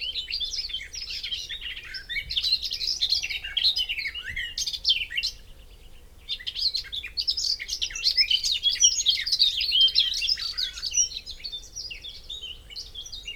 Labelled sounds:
Garden Warbler (Sylvia borin)
- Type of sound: song